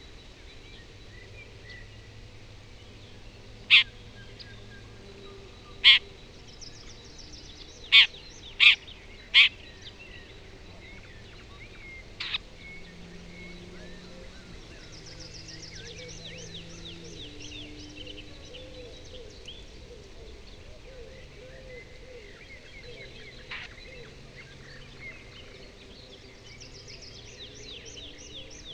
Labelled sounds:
Red-backed Shrike (Lanius collurio)
- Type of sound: song